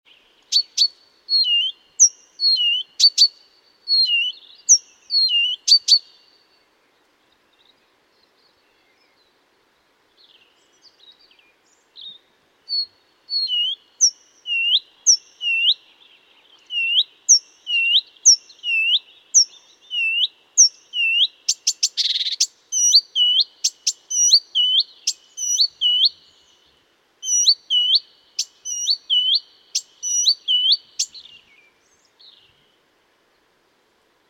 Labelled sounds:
Blyth's Reed Warbler (Acrocephalus dumetorum)
- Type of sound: song
- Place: Lierne, Trøndelag, Norway
- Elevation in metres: 360
- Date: 2020-06-16 22:25